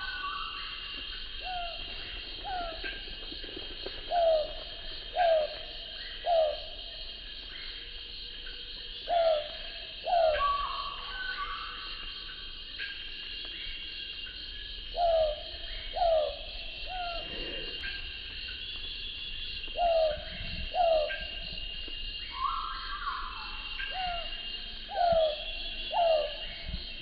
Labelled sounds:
Papuan Boobook (Ninox theomacha)
- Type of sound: song